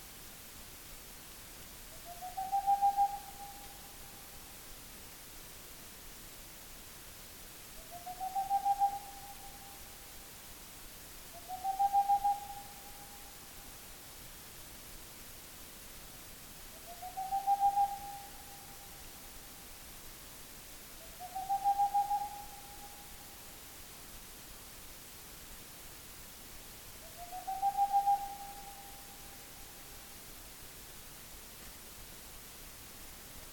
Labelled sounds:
Boreal Owl (Aegolius funereus)
- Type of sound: song